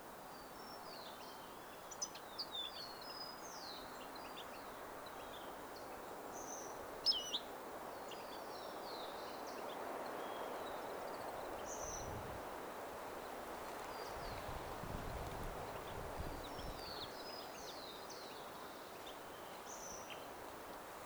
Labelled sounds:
European Goldfinch (Carduelis carduelis)